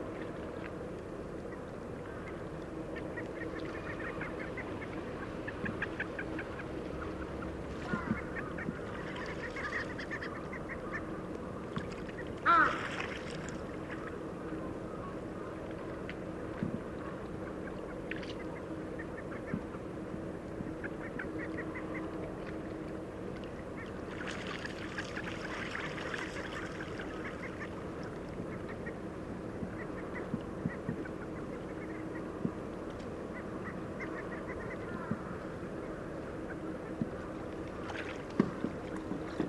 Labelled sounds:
Harlequin Duck (Histrionicus histrionicus)
- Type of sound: call
- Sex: male
- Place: Matsuho Port, Hokkaido Prefecture, Japan
- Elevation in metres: 0
- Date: 2015-01-22 15:00